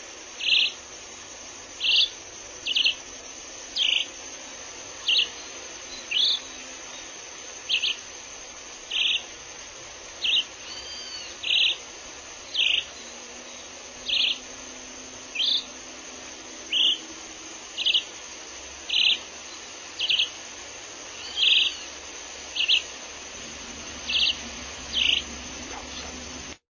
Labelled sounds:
Chivi Vireo (Vireo chivi)
- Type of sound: song